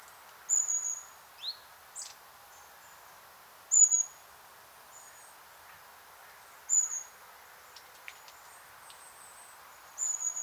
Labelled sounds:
Long-tailed Tit (Aegithalos caudatus)
- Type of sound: call
- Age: adult
- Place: Zagreb, City of Zagreb, Croatia
- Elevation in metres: 110
- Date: 2022-11-01 10:30